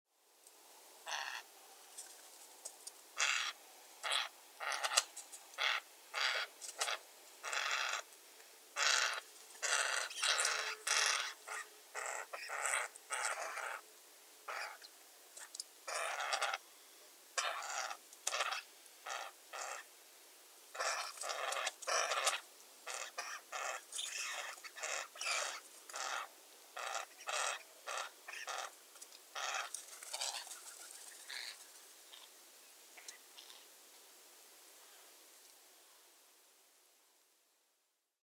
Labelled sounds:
Eurasian Jay (Garrulus glandarius)
- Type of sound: song
- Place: Lümanda vald, Saaremaa, Estonia
- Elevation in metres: 0
- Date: 2017-10-19 10:10
- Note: Amplified. Same recording session as XC394423 but split because the sounds and the volume are different. Recorded from webcam Beaver, Lümanda vald, Saaremaa, Estonia